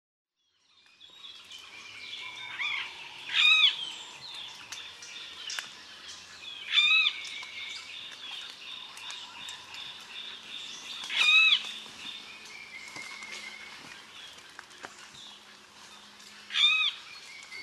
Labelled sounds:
Golden-tailed Woodpecker (Campethera abingoni)
- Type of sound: call
- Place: Dlinza Forest Nature Reserve, Kwazulu-Natal, South Africa
- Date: 2014-11-01 08:00